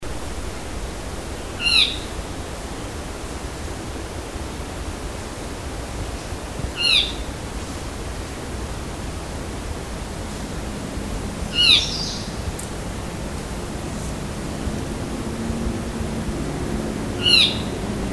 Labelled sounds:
Veery (Catharus fuscescens)
- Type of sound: call
- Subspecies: fuscescens
- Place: Cherohala Skyway, Monroe County, Tennessee, United States
- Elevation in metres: 1200
- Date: 2009-05-22